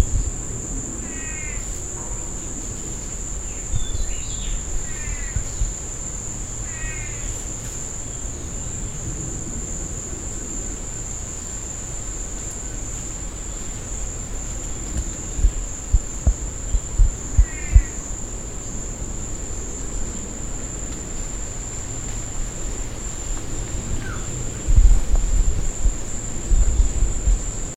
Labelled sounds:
Long-tailed Manakin (Chiroxiphia linearis)
- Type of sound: song